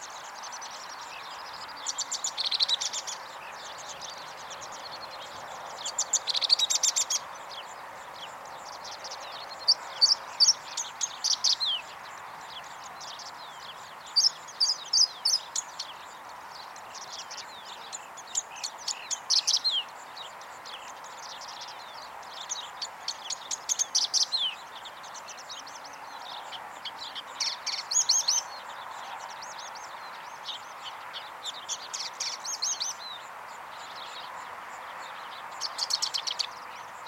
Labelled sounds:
Singing Bush Lark (Mirafra cantillans)
- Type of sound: song